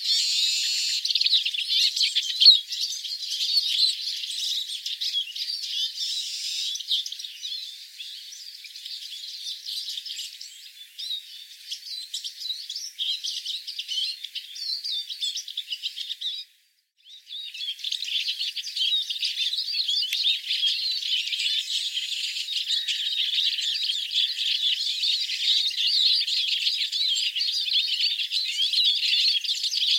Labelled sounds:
Eurasian Siskin (Spinus spinus)
- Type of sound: song